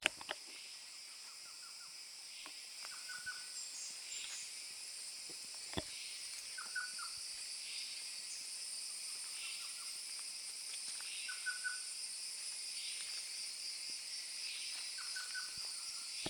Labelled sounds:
Orange-breasted Trogon (Harpactes oreskios)
- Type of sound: call
- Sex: male
- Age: adult, uncertain
- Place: The Gap (near Fraser's Hill), Selangor, Malaysia
- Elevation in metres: 850
- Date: 2022-06-14 11:00